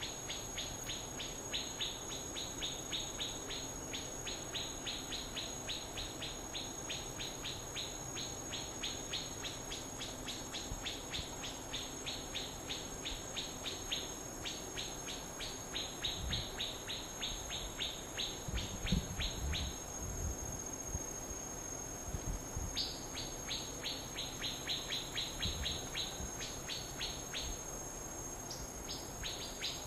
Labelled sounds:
Joyful Greenbul (Chlorocichla laetissima)
- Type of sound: call